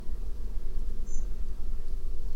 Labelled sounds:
Spotted Flycatcher (Muscicapa striata)
- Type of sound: nocturnal flight call
- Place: Rosslare Harbour, Wexford, County Wexford, Ireland
- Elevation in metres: 20
- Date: 2022-09-10 23:00